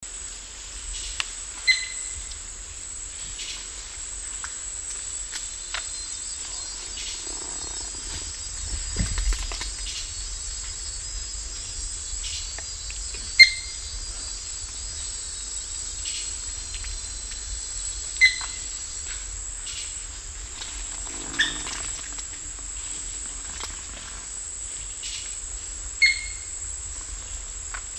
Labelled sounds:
Boat-billed Tody-Tyrant (Hemitriccus josephinae)
- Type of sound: call
- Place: Fredberg proper approach trail, Sipaliwini, Suriname
- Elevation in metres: 130
- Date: 2019-07-29 11:56